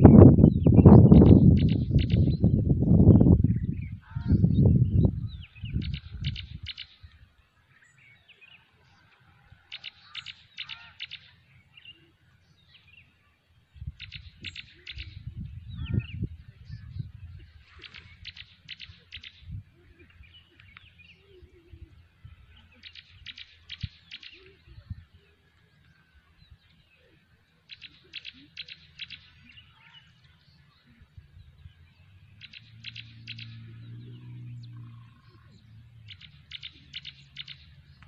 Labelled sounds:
Grey-backed Camaroptera (Camaroptera brevicaudata)
- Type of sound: call